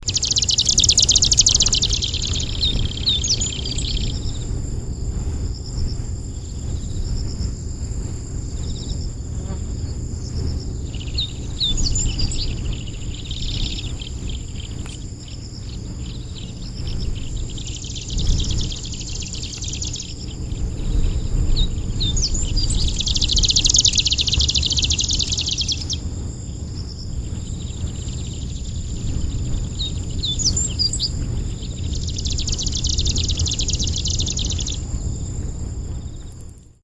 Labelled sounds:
Marsh Grassbird (Helopsaltes pryeri)
- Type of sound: song
- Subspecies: pryeri
- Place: Sasagawa Station (near Tonosho), Chiba Prefecture, Japan
- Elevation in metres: 0
- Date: 2014-08-24 11:00